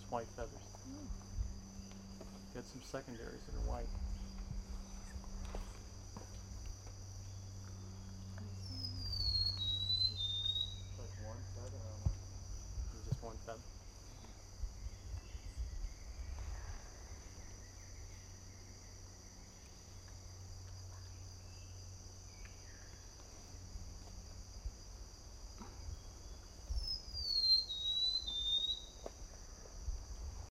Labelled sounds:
Rufous-backed Fantail (Rhipidura rufidorsa)
- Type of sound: song